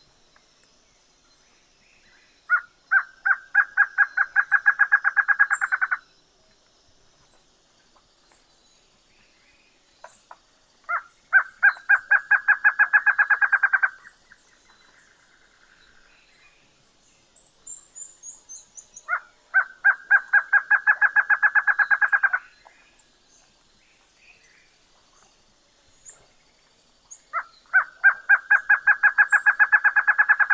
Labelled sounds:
Northern Slaty Antshrike (Thamnophilus punctatus)
- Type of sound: song